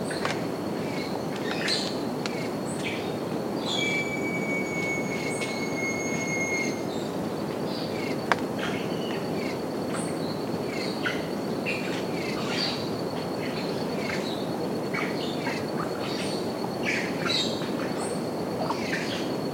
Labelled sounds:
Red-bellied Grackle (Hypopyrrhus pyrohypogaster)